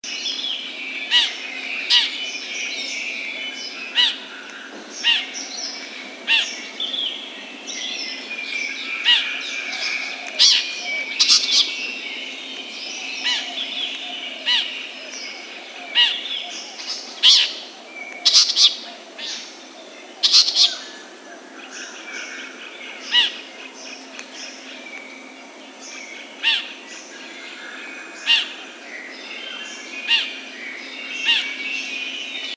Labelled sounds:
Burmese Shrike (Lanius collurioides)
- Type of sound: song
- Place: Tmat Boey, Preah Vihear Province, Cambodia
- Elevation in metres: 85
- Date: 2009-01-29